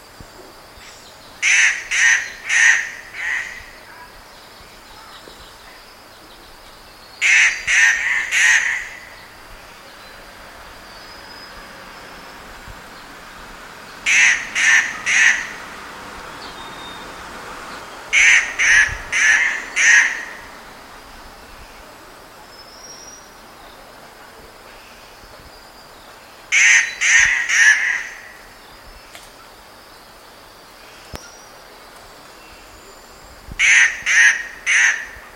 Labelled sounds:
Bornean Treepie (Dendrocitta cinerascens)
- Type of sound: call
- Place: Tambunan, Bahagian Pedalaman, Sabah, Malaysia
- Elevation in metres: 1700
- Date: 2015-09-16 08:30